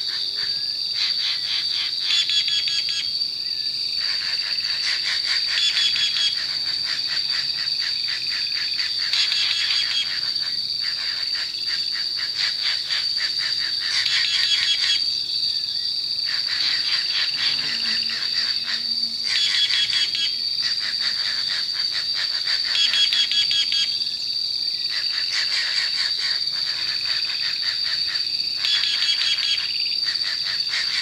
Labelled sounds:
Inca Jay (Cyanocorax yncas)
- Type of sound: call